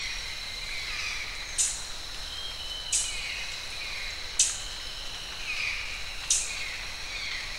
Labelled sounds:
Orange-billed Sparrow (Arremon aurantiirostris)
- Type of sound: call
- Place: Lacanja, Chiapas, Mexico
- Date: 2003-04-09 18:00
- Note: ID certainty 100%. (Archiv. tape 163 side A track 50 seq. B)